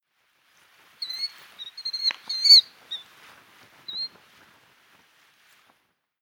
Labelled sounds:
Killdeer (Charadrius vociferus)
- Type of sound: alarm call
- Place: Willemstad, Santa Maria, Curaçao, Netherlands
- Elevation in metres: 10
- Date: 2019-05-16 08:28